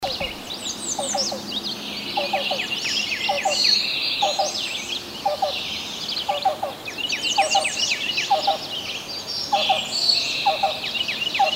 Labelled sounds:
Black-billed Cuckoo (Coccyzus erythropthalmus)
- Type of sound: song
- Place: Cross Mountain, Norris, Tenessee, United States
- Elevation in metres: 1000
- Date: 2012-04-29
- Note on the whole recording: Singing from the cover of some regrown maples